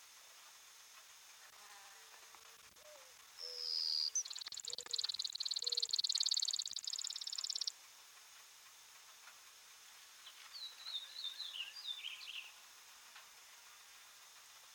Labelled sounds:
Brewer's Sparrow (Spizella breweri)
- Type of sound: song